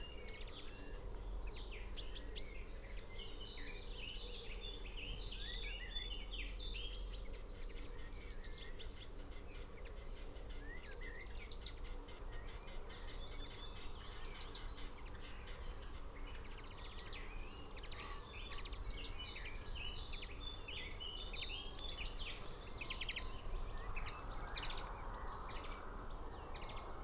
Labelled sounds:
Willow Warbler (Phylloscopus trochilus)
- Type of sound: song